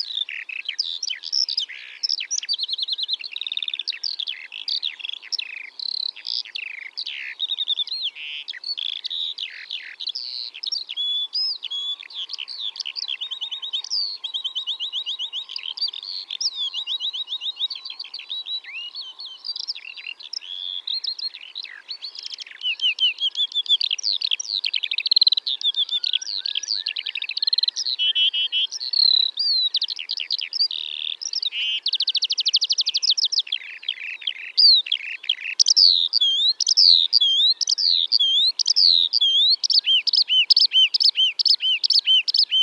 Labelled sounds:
Eurasian Skylark (Alauda arvensis)
- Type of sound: song